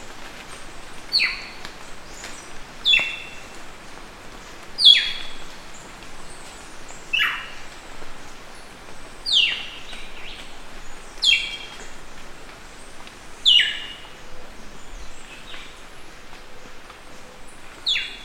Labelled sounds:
Pearly-eyed Thrasher (Margarops fuscatus)
- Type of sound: song